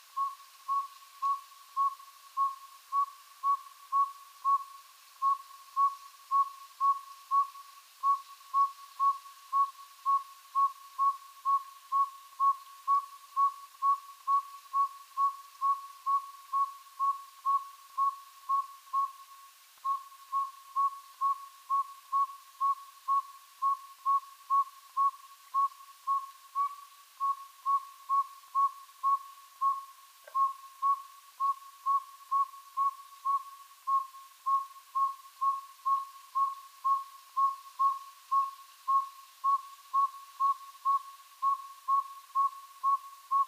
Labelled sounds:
Northern Saw-whet Owl (Aegolius acadicus)